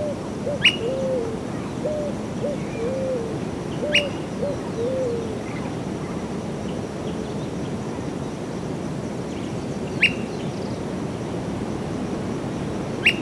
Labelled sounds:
Brown-crested Flycatcher (Myiarchus tyrannulus)
- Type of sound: call